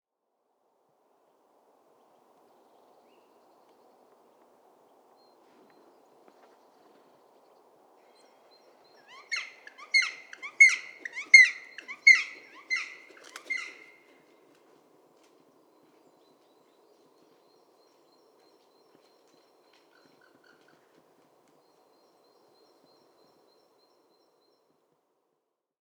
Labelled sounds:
Black Woodpecker (Dryocopus martius)
- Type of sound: call
- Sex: male
- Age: adult
- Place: Pumphusberget, Ågesta, Sweden
- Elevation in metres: 20
- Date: 2024-02-24 11:00
- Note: Territorial calls from adult male on breeding territory